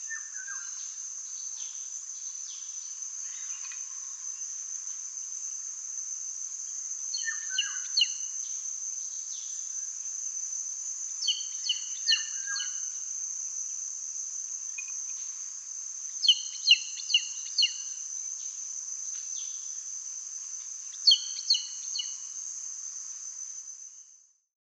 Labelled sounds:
Andaman Serpent Eagle (Spilornis elgini)
- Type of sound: call